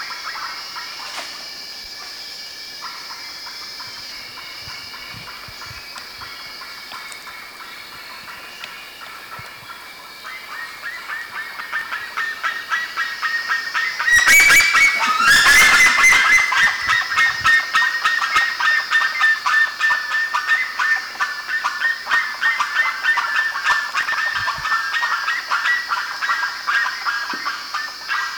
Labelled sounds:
Cauca Guan (Penelope perspicax)